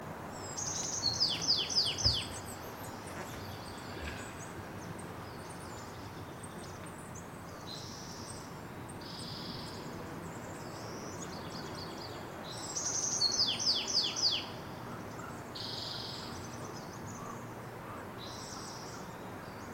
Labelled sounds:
Bewick's Wren (Thryomanes bewickii)
- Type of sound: call
- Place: Vancouver Island (near Oliver Woods Centre Pond), Nanaimo, British Columbia, Canada
- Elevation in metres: 130
- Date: 2019-07-22 09:30
- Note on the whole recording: No modifications were made to the recording except to trim both ends. Two Bewick's Wrens were seen moving through dense brush around the Oliver Wood Pond. They disappeared and one started making this call for several minutes. There appears to be a faint second call that may be responding to the main call. The weather was calm, sunny and about 18C. This call was the same call that I submitted as a mystery sound in XC484755